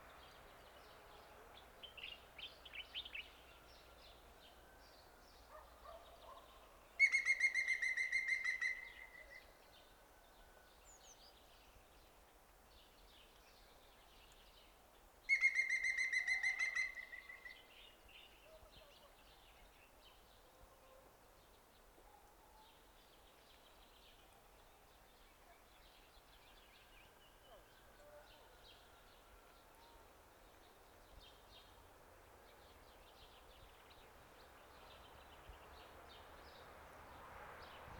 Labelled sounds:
Levaillant's Woodpecker (Picus vaillantii)
- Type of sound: song